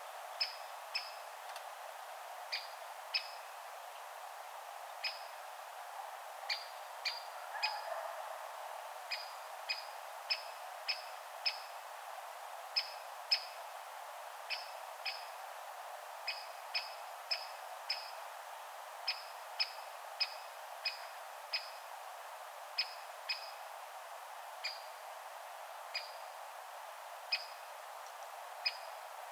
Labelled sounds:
Great Spotted Woodpecker (Dendrocopos major)
- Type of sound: call